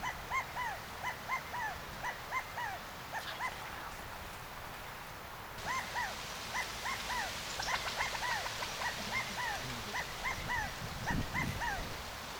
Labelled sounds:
California Quail (Callipepla californica)
- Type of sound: call, song
- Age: adult
- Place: Arrondissement de Corte (near Tallone), Haute-Corse, Corsica, France
- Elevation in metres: 0
- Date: 2023-05-03 14:00